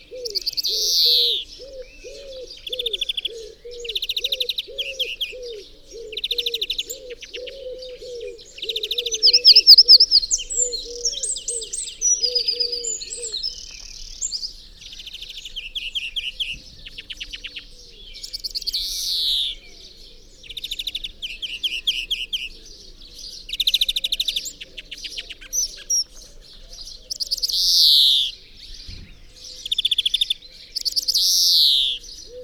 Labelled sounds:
European Greenfinch (Chloris chloris)
- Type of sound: song